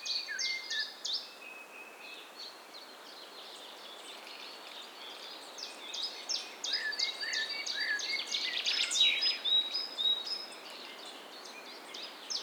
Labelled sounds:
Common Chaffinch (Fringilla coelebs)
- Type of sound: song